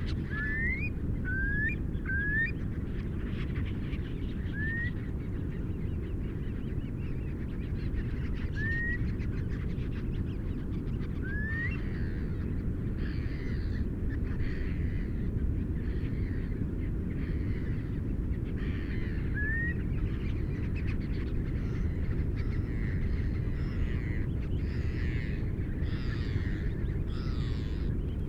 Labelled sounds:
Eurasian Curlew (Numenius arquata)